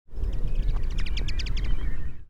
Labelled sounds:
Common Linnet (Linaria cannabina)
- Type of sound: flight call
- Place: Ballygassan, Louth, County Louth, Ireland
- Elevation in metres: 0
- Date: 2022-05-02 12:00